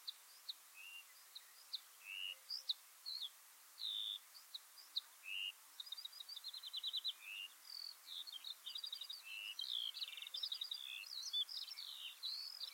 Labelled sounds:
Eurasian Skylark (Alauda arvensis)
- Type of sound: duet, song
- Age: adult
- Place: Berlin-Tempelhof, Germany
- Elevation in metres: 50
- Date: 2010-05-27 17:30
- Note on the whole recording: This is an old recording taken with a MD recorder and a lavalier stereo mike. The file has been improved by using high- and low-pass filters to focus on the bird song and exclude noises made by traffic and people. I also applied NR to keep noise as low as possible. The weather was warm, dry and sunny. Only light winds blowing. Open landscape with uncut grass fields, ideal habitat for skylarks